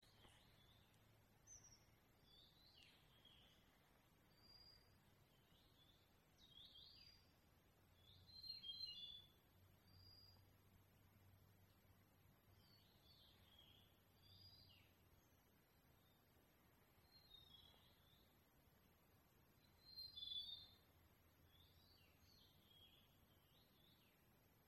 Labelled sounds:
White-tailed Robin (Myiomela leucura)
- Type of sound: song
- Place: Renai Township, Nantou County, Taiwan
- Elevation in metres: 2200
- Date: 2013-07-23 06:00